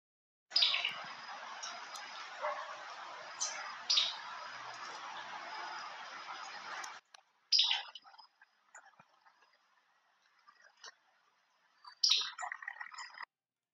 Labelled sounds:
Summer Tanager (Piranga rubra)
- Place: Taxco, Taxco de Alarcón, Guerrero, Mexico
- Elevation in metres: 1800
- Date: 2020-10-25 07:00